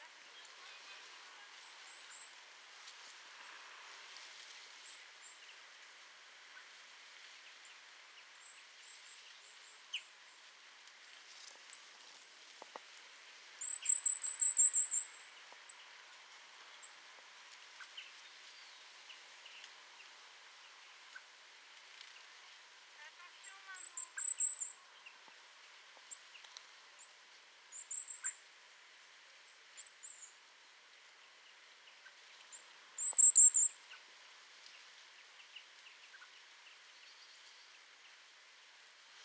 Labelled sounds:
Goldcrest (Regulus regulus)